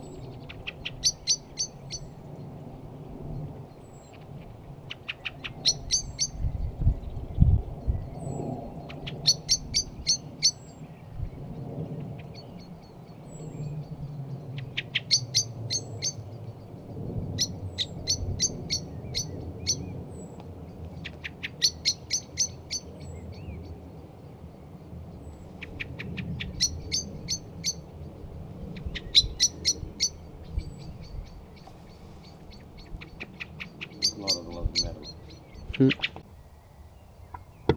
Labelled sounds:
Common Blackbird (Turdus merula)
- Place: Osona (near Roda de Ter), Barcelona, Catalonia, Spain
- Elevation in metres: 550
- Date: 2024-02-24 19:05